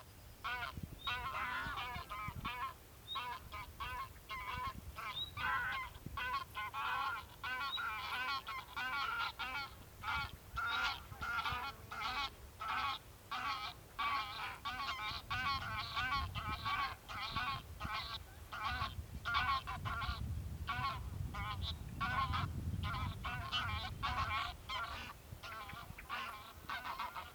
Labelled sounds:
Greylag Goose (Anser anser)
- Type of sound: flight call